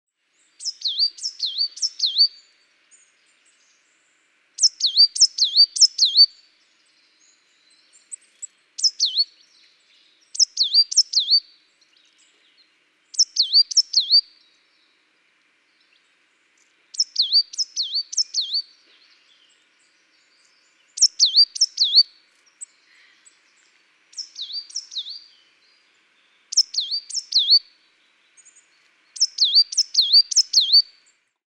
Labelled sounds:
Coal Tit (Periparus ater)
- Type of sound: song
- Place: São Lourenço, Setúbal, Setúbal, Portugal
- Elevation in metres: 320
- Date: 2018-05-02 17:00